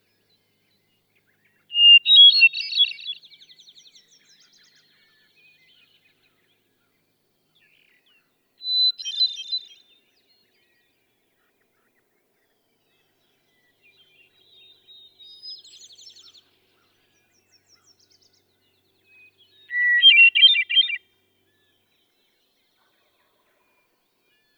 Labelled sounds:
Hermit Thrush (Catharus guttatus)
- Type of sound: song